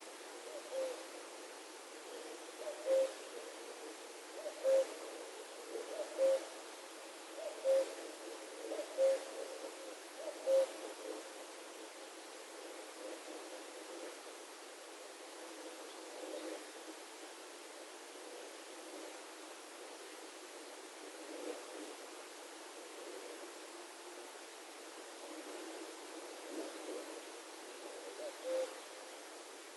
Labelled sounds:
Common Cuckoo (Cuculus canorus)
- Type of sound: song
- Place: East of awo-Senioren Haunstetten - near Augsburg, Germany
- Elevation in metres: 500
- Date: 2015-06-11 17:00